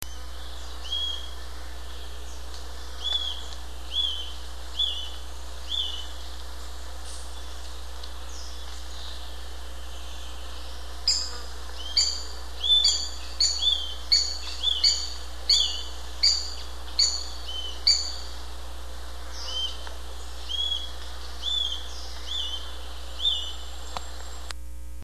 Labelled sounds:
Grey-crowned Flatbill (Tolmomyias poliocephalus)
- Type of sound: song
- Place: Mata do Xanguá, Rio Formoso, Pernambuco, Brazil
- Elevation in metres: 30
- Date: 2009-02-25 9:00